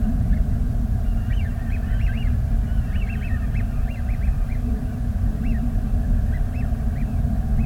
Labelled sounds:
Eurasian Wigeon (Mareca penelope)
- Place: Great Britain (near Allesley), West Midlands, England, United Kingdom
- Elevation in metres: 100
- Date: 2021-02-26 02:07
- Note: Recording was made from my garden in a semi-rural/suburban area on the outskirts of Coventry UK. The area borders farmland and is well wooded. Date 26/02/2021, time 02:07. Weather conditions, 2ºC, wind direction:WSW, wind speed:2mph, clear. No modification to recording